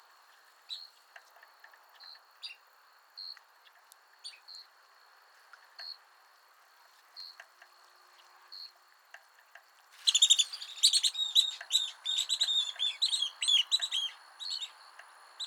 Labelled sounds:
Long-billed Dowitcher (Limnodromus scolopaceus)
- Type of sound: alarm call, call, flight call
- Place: Privanzas Los Mochis Ahome, Sinaloa, Mexico
- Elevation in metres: 10
- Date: 2019-08-12 07:30